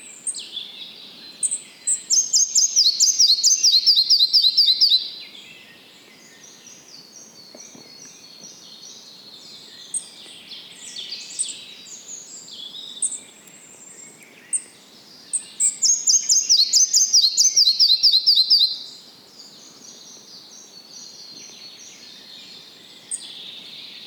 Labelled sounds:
Red-breasted Flycatcher (Ficedula parva)
- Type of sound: song